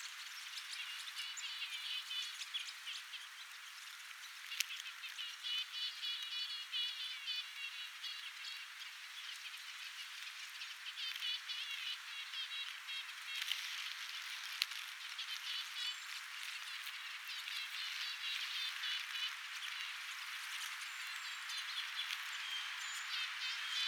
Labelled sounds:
Red Crossbill (Loxia curvirostra)